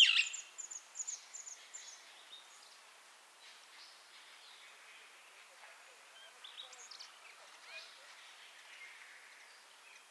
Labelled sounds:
Boat-billed Flycatcher (Megarynchus pitangua)